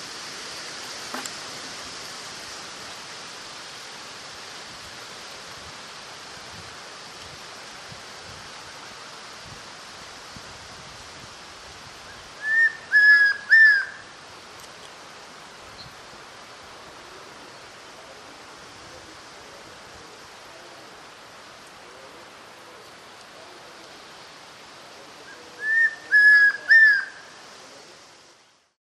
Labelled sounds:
Chestnut-crowned Antpitta (Grallaria ruficapilla)
- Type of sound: song